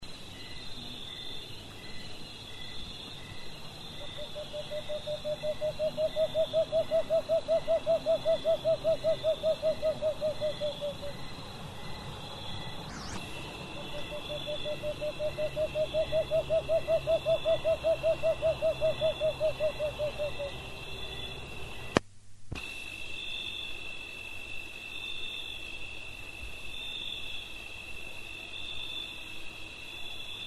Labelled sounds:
Cinnamon Screech Owl (Megascops petersoni)
- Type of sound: song
- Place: ACP Abra Patricia-Alto Nieva, San Martín, Peru
- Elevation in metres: 1800
- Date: 2004-12-12 20:00